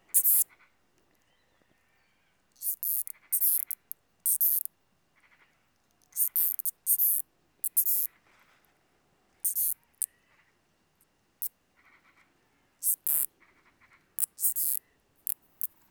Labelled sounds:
Apennine Saddle Bush-cricket (Ephippiger perforatus)
- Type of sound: calling song
- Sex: male
- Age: adult
- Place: Alberese, M. di Ucellini, Poggia Bianca, loc1, Italy
- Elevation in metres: 20
- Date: 2001-09-28 10:30
- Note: caught by Mantis, 25°C, social: m